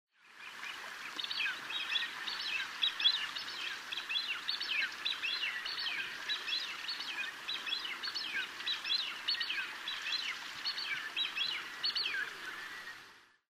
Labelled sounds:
Grey-winged Francolin (Scleroptila afra)
- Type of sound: call
- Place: Sani Pass road, Kwazulu-Natal, South Africa
- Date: 2014-10-28 15:00